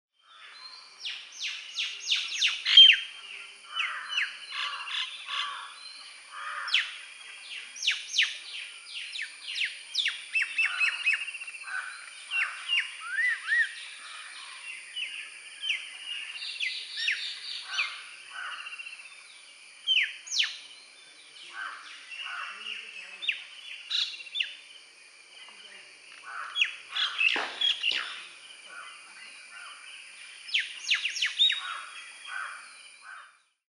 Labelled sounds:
Common Myna (Acridotheres tristis)
- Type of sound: call
- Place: Thattekad--The Hornbill Camp, Ernakulam County, Kerala, India
- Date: 2017-04-12 6:00